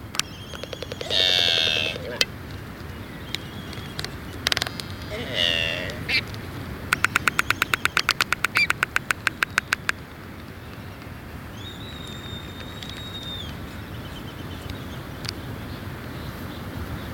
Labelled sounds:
Black-footed Albatross (Phoebastria nigripes)
- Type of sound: call, song, bill clappering
- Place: United States Sand Island Midway Atoll, United States
- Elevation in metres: 10
- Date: 1997-12-27 15:00